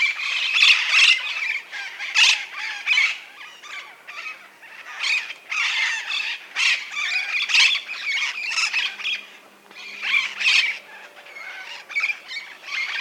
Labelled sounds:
Slender-billed Parakeet (Enicognathus leptorhynchus)